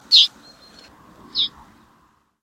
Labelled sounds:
Common Reed Bunting (Emberiza schoeniclus)
- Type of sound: call
- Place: Vuontee, Laukaa, Central Finland, Finland
- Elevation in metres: 90
- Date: 2009-05-01 07:00